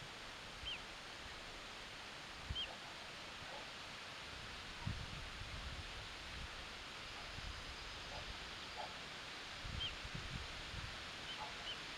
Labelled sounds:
Little Ringed Plover (Charadrius dubius)
- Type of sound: call